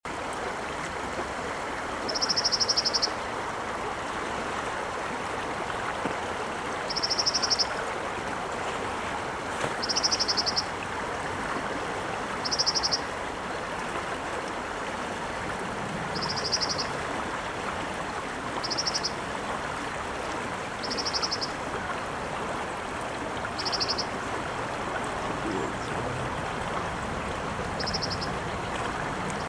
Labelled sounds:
American Dipper (Cinclus mexicanus)
- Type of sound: call
- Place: Goldstream River, Vancouver Island, British Columbia, Canada
- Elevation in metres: 60
- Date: 2014-12-24 09:30